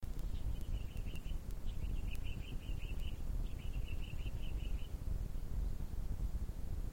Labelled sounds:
African Paradise Flycatcher (Terpsiphone viridis)
- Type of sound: song
- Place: Lake Elementaita, Kenya
- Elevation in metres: 1800
- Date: 2014-09-13 17:30